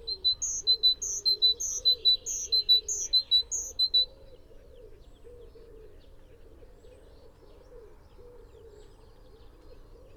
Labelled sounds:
Great Tit (Parus major)